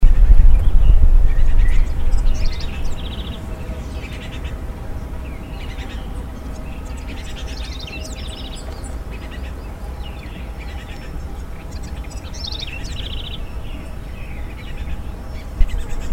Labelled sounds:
House Wren (Troglodytes aedon)
- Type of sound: song
- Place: Cabo de la Vela (Guajira), Colombia
- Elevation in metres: 0
- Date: 2005-07-25